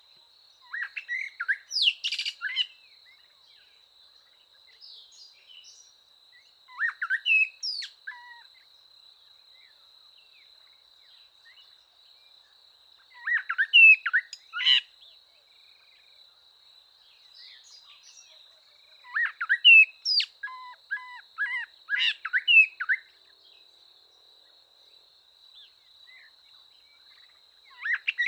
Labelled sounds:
Blue Mockingbird (Melanotis caerulescens)
- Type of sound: song
- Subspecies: caerulescens
- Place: MEX OAX MONTE ALBAN, Mexico
- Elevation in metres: 1800
- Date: 2022-07-05 08:16